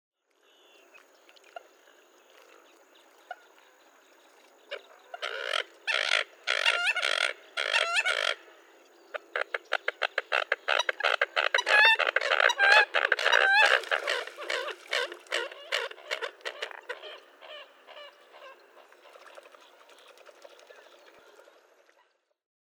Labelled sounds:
American Coot (Fulica americana)
- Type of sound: call
- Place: Viera Wetlands, Florida, United States
- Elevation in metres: 10
- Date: 2013-12-01 08:56
- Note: calling among about twenty coots feeding in marsh